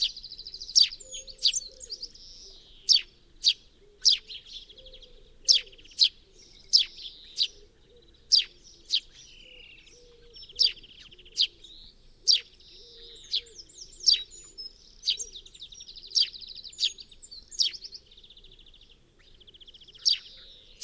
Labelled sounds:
Eurasian Tree Sparrow (Passer montanus)
- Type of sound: call